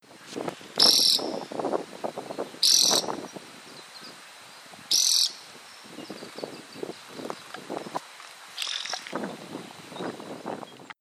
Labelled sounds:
Great Grey Shrike (Lanius excubitor)
- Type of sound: alarm call
- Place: Playa del Cura, near Puerto Rico and Tauro, Gran Canaria, Canary Islands, Spain
- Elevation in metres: 10
- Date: 2014-09-06 11:30